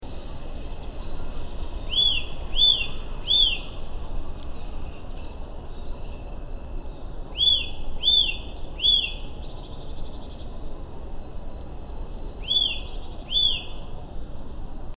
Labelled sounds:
Eurasian Nuthatch (Sitta europaea)
- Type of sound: call, song
- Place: Jeżyce, Poznań, Wielkopolskie Voivodeship, Poland
- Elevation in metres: 90
- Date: 2013-03-04 07:00